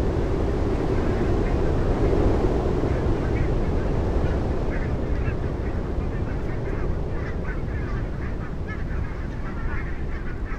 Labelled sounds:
Barnacle Goose (Branta leucopsis)